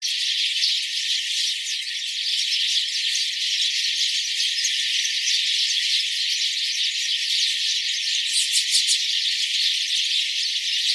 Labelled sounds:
Eurasian Tree Sparrow (Passer montanus)
- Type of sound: autumn choir singing more than a hundred individuals, song
- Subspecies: montanus
- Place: Cheboksary, gorod Cheboksary, Chuvashia, Russian Federation
- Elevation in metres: 150
- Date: 2014-11-06 09:00